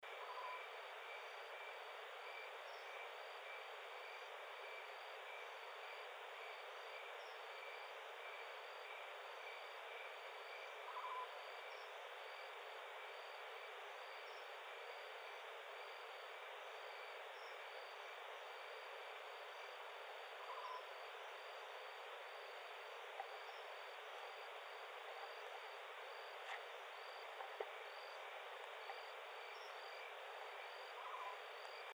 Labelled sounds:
African Scops Owl (Otus senegalensis)
- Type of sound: song
- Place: Coagri, Quinhámel, Biombo, Guinea-Bissau
- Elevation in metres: 10
- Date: 2019-03-19 23:30
- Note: quite a few singing, but this night the only ones singing were quite far away. Editing: High-pass filter, cutoff frequency, some amplification. Equipment: Olympus LS-12 digital recorder with Audio-technica ATR 6550 shotgun